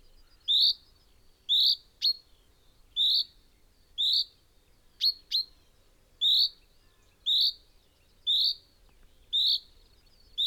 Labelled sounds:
Common Chaffinch (Fringilla coelebs)
- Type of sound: call